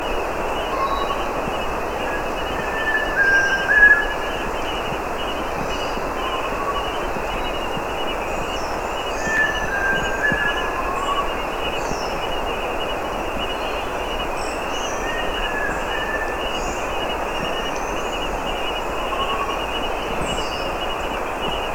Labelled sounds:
Grey-naped Antpitta (Grallaria griseonucha)
- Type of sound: song
- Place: Pico Humboldt trail, Merida, Venezuela
- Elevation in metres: 2000
- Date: 1997-04-19 09:30
- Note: ID certainty 90%. (Archiv. tape 59 side A track 34 seq. A)